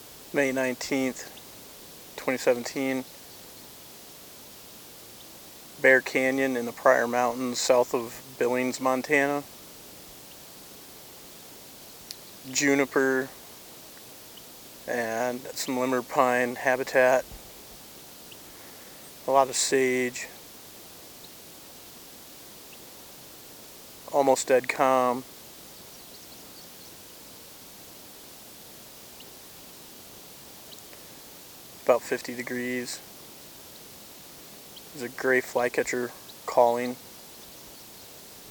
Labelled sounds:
American Grey Flycatcher (Empidonax wrightii)
- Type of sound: call